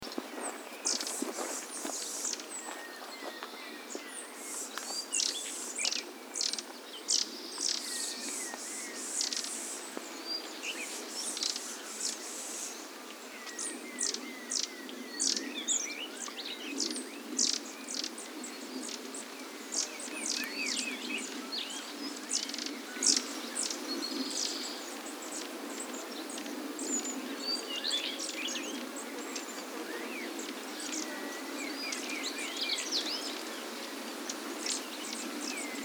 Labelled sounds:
Silver-throated Bushtit (Aegithalos glaucogularis)
- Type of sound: call
- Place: Xuanzhong Si (Temple), Jiaocheng, Shanxi Province, China
- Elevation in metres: 1000
- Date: 2012-06-22 08:30